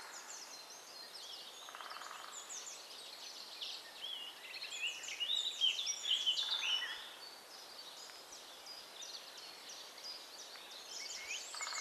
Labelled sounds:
Lesser Redpoll (Acanthis cabaret)